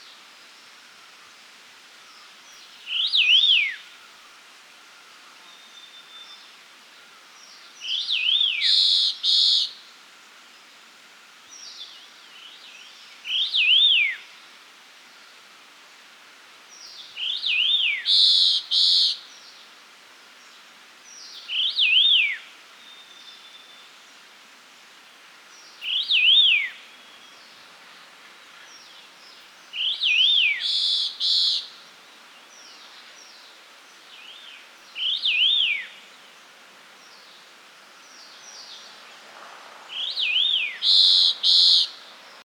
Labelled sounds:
Scaly Laughingthrush (Trochalopteron subunicolor)
- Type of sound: song